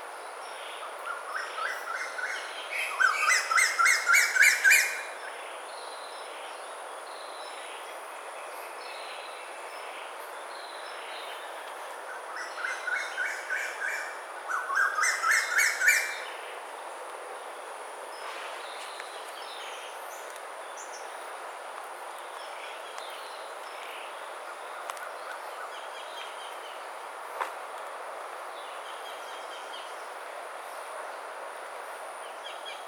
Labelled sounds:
Asian Koel (Eudynamys scolopaceus)